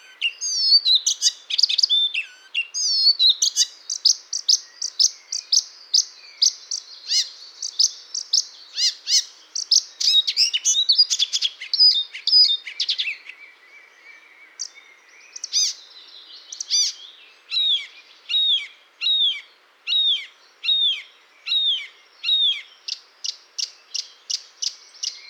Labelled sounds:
Icterine Warbler (Hippolais icterina)
- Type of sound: song